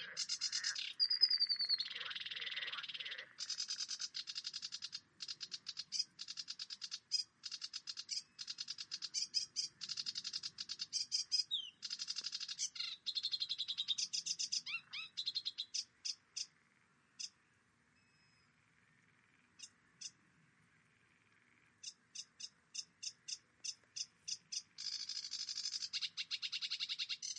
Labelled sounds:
Sedge Warbler (Acrocephalus schoenobaenus)
- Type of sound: song